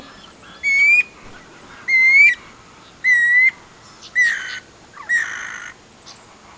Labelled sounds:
Guira Cuckoo (Guira guira)
- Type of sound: song
- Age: adult
- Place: Fazenda San Francisco, Miranda, Mato Grosso do Sul, Brazil
- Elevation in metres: 120
- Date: 2023-11-23 06:30